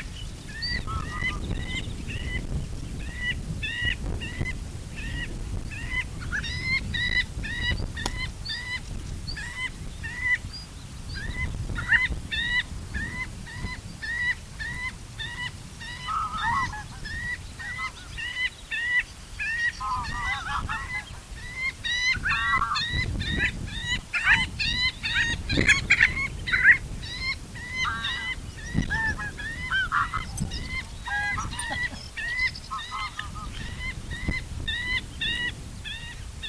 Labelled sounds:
Gull-billed Tern (Gelochelidon nilotica)
- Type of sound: call